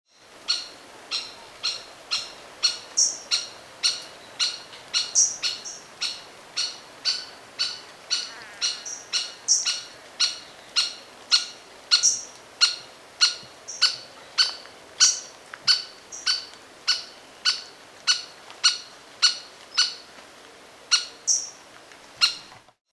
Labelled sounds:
Streaked Flycatcher (Myiodynastes maculatus)
- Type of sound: call
- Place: Ecoparque Los Besotes, Valledupar, Cesar, Colombia
- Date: 2021-11-13 09:00